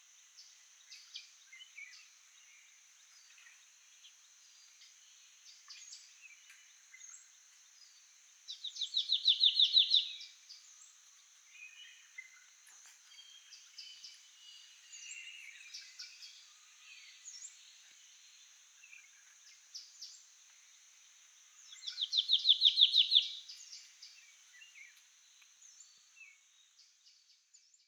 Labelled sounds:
Great Iora (Aegithina lafresnayei)
- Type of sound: song